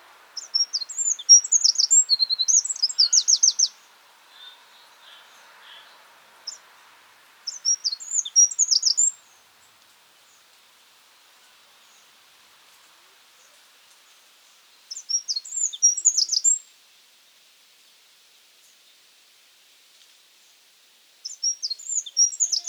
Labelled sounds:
Eurasian Wren (Troglodytes troglodytes)
- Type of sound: song